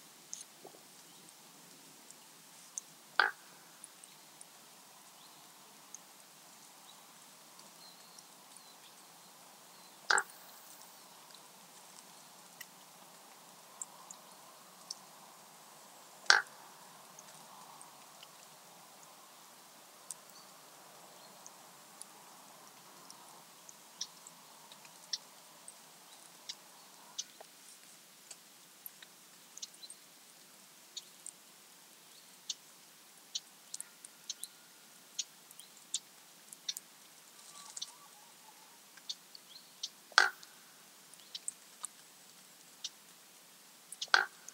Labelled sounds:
Northern Raven (Corvus corax)
- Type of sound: call